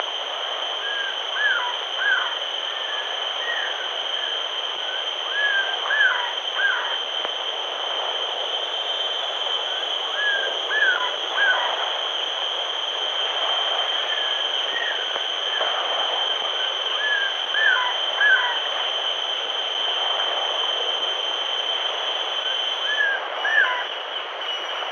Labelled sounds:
Stork-billed Kingfisher (Pelargopsis capensis)
- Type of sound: song
- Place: Riau Archipelago (coordinates not specific), Indonesia
- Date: 2020-01-23 09:55
- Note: A duetting pair